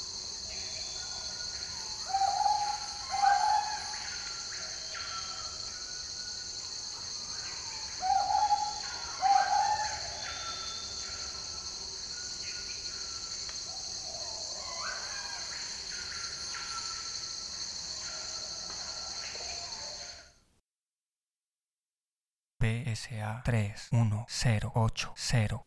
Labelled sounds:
Marbled Wood Quail (Odontophorus gujanensis)
- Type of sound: song